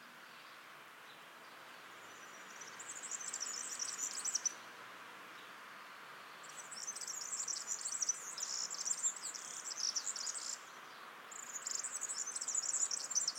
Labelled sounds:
European Serin (Serinus serinus)
- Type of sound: song